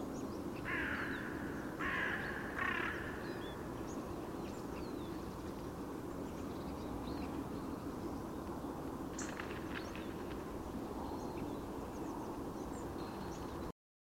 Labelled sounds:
Carrion Crow (Corvus corone)
- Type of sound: flight call